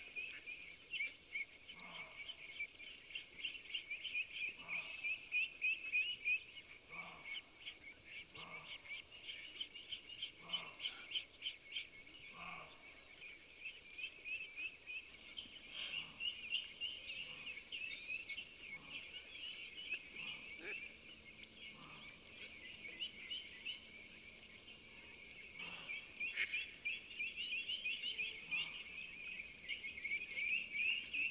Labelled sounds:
Mallard (Anas platyrhynchos)
- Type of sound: call
- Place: Ryholm, Västergötland, Sweden
- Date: 2007-07-16
- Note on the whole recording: call from juvenile